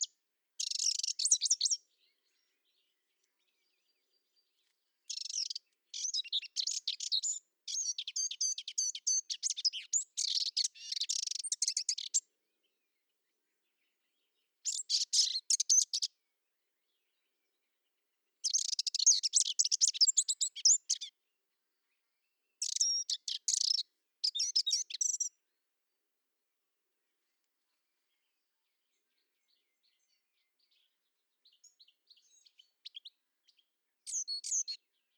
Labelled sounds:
Moltoni's Warbler (Curruca subalpina)